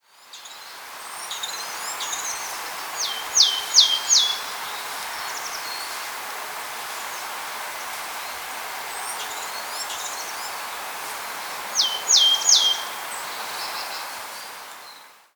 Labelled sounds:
Willow Tit (Poecile montanus)
- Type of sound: song
- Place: Tychy, Tychy, śląskie, Poland
- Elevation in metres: 260
- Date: 2019-02-26 14:30
- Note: Mixed forest. High pass filter 2200 Hz. ZOOM H1